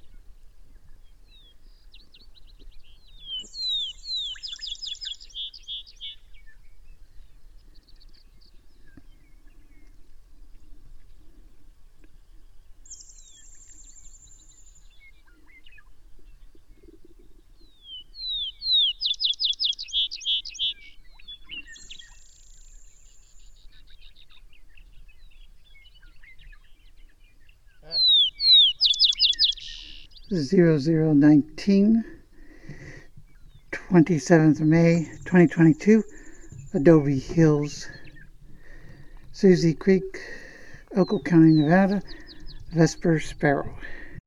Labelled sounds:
Vesper Sparrow (Pooecetes gramineus)
- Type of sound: song